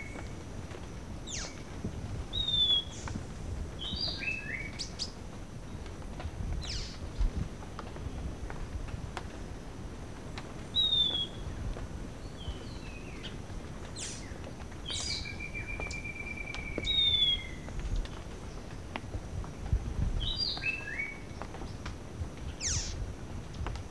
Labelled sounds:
Tawny-faced Gnatwren (Microbates cinereiventris)
- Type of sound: song